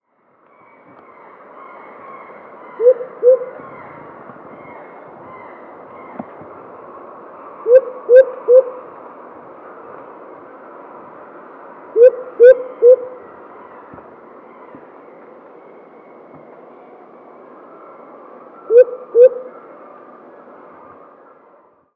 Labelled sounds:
Blue-capped Motmot (Momotus coeruliceps)
- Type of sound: dawn song, song
- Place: Santuario Bosque de Niebla, Mexico
- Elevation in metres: 1400
- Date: 2016-03-27 06:22